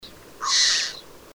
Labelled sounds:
Eurasian Hoopoe (Upupa epops)
- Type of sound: call, excitement call
- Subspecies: saturata
- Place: Telmen Nuur, Mongolia
- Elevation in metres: 2170
- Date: 2013-05-28 07:51